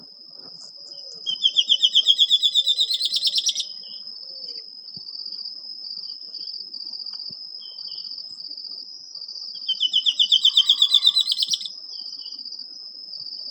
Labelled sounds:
Rufous Gnateater (Conopophaga lineata)
- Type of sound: song
- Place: Anhembi, São Paulo, Brazil
- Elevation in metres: 550
- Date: 2019-05-12 08:30